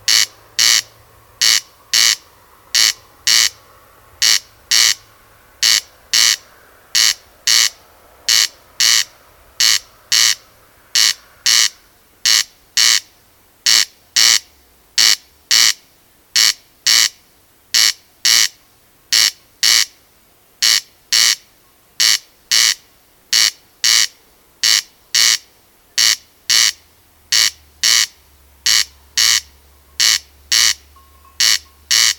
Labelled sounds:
Corn Crake (Crex crex)
- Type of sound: song